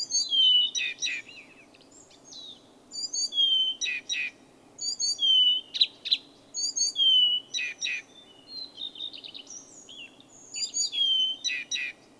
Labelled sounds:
Blyth's Reed Warbler (Acrocephalus dumetorum)